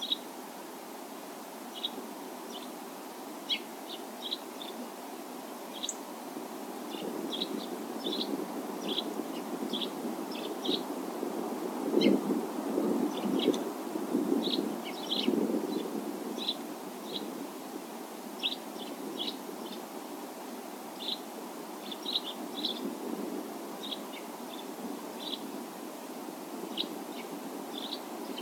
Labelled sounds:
Eurasian Tree Sparrow (Passer montanus)